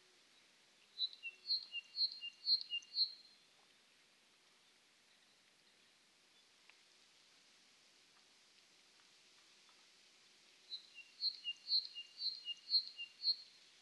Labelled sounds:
Forest Wagtail (Dendronanthus indicus)
- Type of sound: song